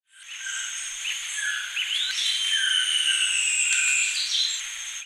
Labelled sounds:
Sharpbill (Oxyruncus cristatus)
- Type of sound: song
- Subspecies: brooksi
- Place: Darien Cana 600 -, Panama
- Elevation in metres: 1700
- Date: 1995-04-15 08:00